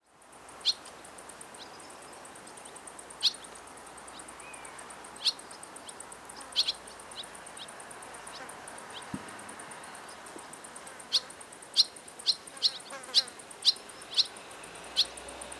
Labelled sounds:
Barn Swallow (Hirundo rustica)
- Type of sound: call
- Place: Bages, Aude, Occitanie, France
- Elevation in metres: 0
- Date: 2016-08-27 13:45
- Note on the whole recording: Also Decticus albifrons bushcricket in the background. High-pass filtered (500Hz, 6dB)